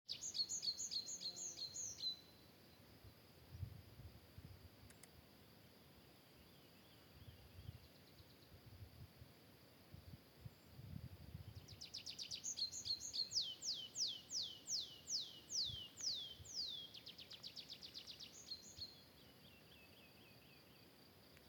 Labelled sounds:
Tree Pipit (Anthus trivialis)
- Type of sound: flight call, song
- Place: ZPS Sila grande, Italy
- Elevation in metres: 1600
- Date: 2023-07-08 09:53